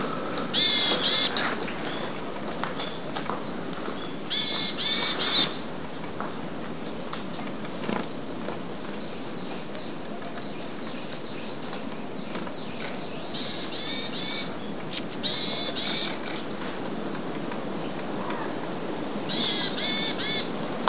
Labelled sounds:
Varied Tit (Sittiparus varius)
- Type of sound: call
- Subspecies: amamii
- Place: Amami National forest, north part of Amami, Japan
- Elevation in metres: 260
- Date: 2018-03-02 11:00